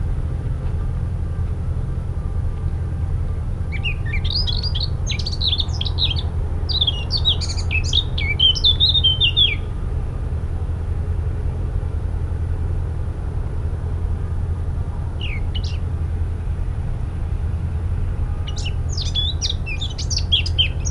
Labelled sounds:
Eurasian Blackcap (Sylvia atricapilla)
- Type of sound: song
- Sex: male
- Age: adult
- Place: Nago-Torbole, Autonomous Province of Trento, Trentino-South Tyrol, Italy
- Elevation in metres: 260
- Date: 2023-05-27 10:45